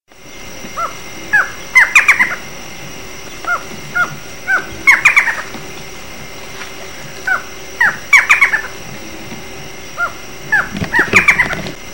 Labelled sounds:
Barred Forest Falcon (Micrastur ruficollis)
- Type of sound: song
- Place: Itapecerica da Serra, SP, Brazil
- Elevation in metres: 900